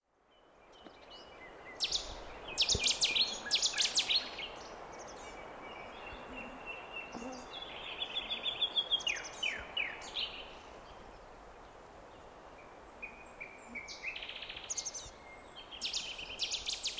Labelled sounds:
Cetti's Warbler (Cettia cetti)
- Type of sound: song
- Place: Ashen grove, Almaty province, Kazakhstan
- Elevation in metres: 700
- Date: 2017-06-28 07:00
- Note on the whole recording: Singing from riparian vegetation at the river lodge; not seen. Also Great Tit calling and Nightingale singing